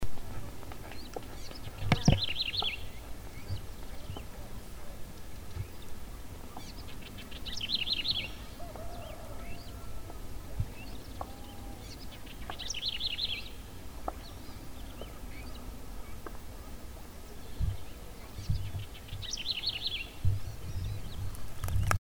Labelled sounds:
House Wren (Troglodytes aedon)
- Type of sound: song
- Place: Namora, Cajamarca, Cajamarca, Peru
- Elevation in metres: 2800
- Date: 2016-10-22 13:00